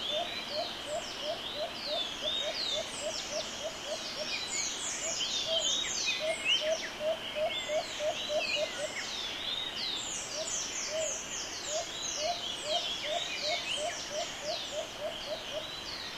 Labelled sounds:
White-eared Brown Dove (Phapitreron leucotis)
- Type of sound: song